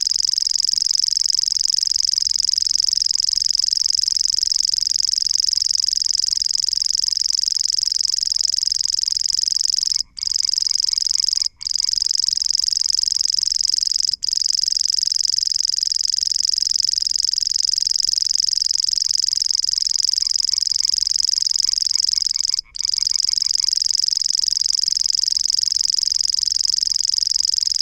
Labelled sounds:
Common Grasshopper Warbler (Locustella naevia)
- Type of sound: song